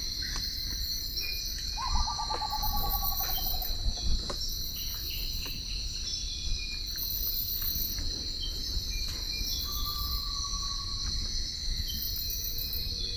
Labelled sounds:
Rufous Potoo (Nyctibius bracteatus)
- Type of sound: song